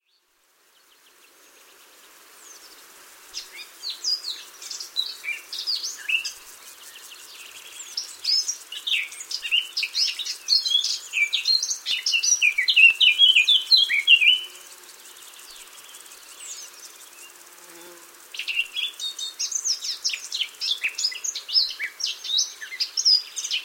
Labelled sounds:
Eurasian Blackcap (Sylvia atricapilla)
- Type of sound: song
- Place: Chartreuse mountains, France
- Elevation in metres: 1480
- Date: 2009-07-05 10:00